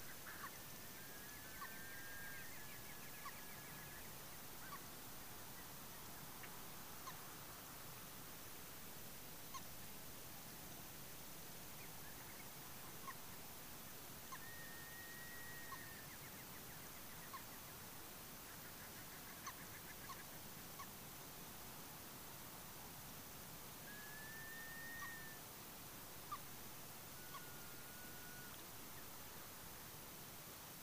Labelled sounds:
Eurasian Curlew (Numenius arquata)
- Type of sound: nocturnal flight call